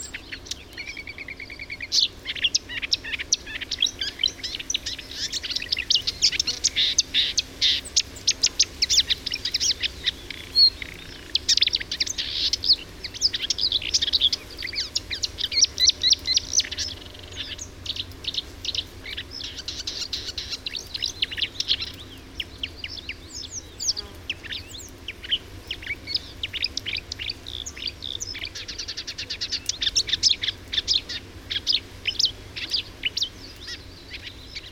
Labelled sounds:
Marsh Warbler (Acrocephalus palustris)
- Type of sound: song